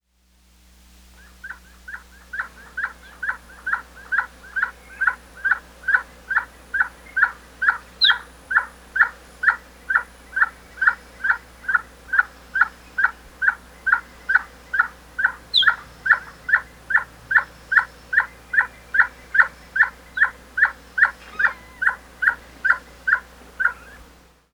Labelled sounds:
Two-banded Puffbird (Hypnelus bicinctus)
- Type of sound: song
- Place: Finca La Bretaña, Vereda Guaracuara, San Luis de Palenque, Casanare, Colombia
- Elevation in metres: 190
- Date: 2012-07-07 10:00
- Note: Mata de monte.Reference:OHMJPLCA2715